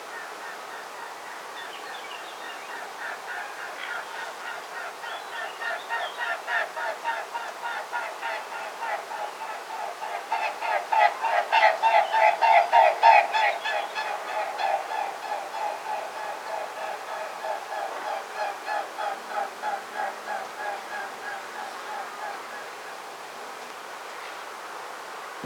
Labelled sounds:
Mute Swan (Cygnus olor)
- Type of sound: wingbeats
- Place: Arnhem, Arnhem, Gelderland, Netherlands
- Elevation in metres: 10
- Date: 2019-07-27 04:43